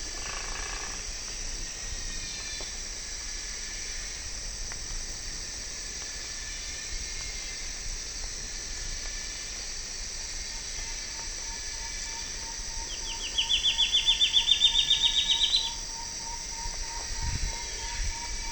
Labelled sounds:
Rufous Gnateater (Conopophaga lineata)
- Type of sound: song